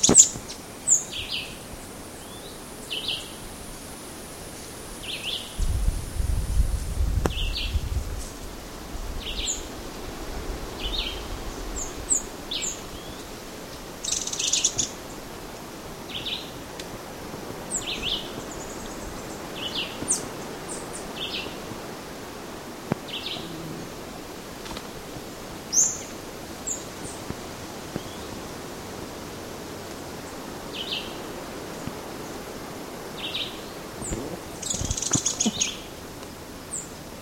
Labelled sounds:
Minas Gerais Tyrannulet (Phylloscartes roquettei)
- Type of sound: song